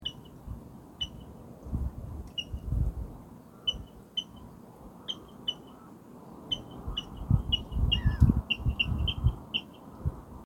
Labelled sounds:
Water Rail (Rallus aquaticus)
- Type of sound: alarm call
- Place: Eskilstuna, Eskilstuna, Södermanlands län, Sweden
- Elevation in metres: 20
- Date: 2022-04-09 18:00
- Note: This one is alarm-calling within 10 meters from me, there where also two others on the other side of the water making sounds